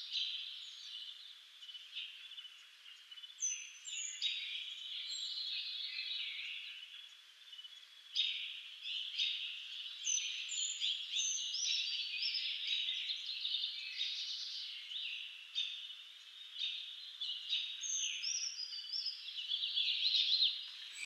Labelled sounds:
Brown Creeper (Certhia americana)
- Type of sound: song